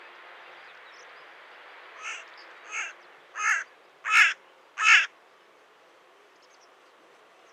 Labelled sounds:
Carrion Crow (Corvus corone)
- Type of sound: call, laughing call
- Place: Saint-Pierre, Jura, Bourgogne-Franche-Comté, France
- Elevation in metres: 850
- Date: 2021-03-26 07:30